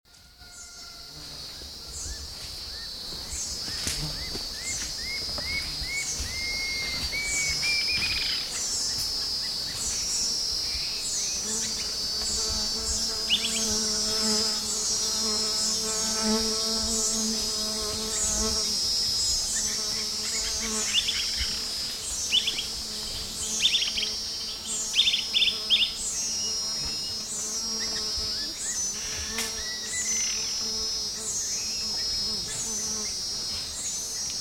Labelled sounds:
Bronzy Jacamar (Galbula leucogastra)
- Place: PNN Chiribiquete, cunaré- Amú, Colombia
- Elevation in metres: 350
- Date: 2001-01-02